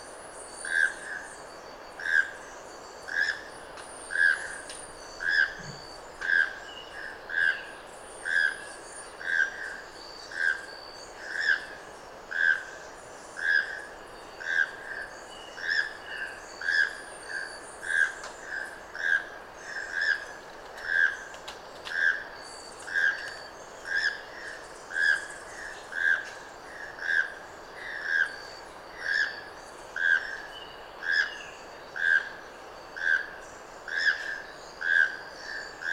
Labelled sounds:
Choco Toucan (Ramphastos brevis)
- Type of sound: song